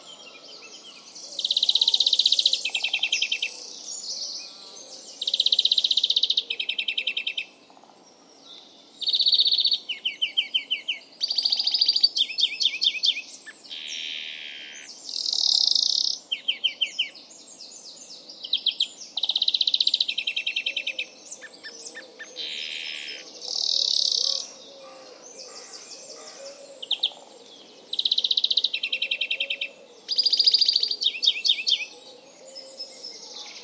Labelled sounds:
European Greenfinch (Chloris chloris)
- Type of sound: song